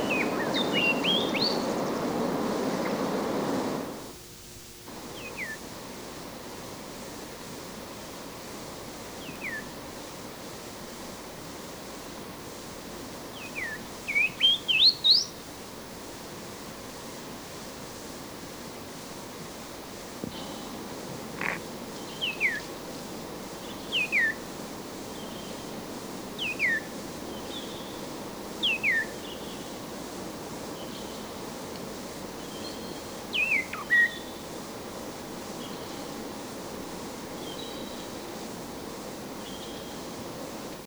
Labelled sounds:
Inca Wren (Pheugopedius eisenmanni)